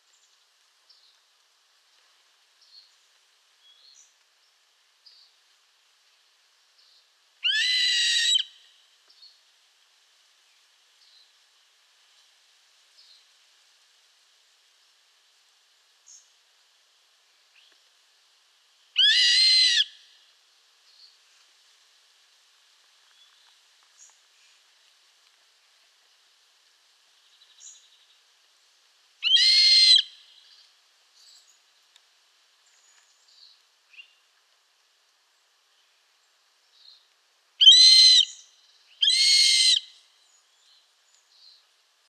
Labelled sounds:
Zone-tailed Hawk (Buteo albonotatus)
- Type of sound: call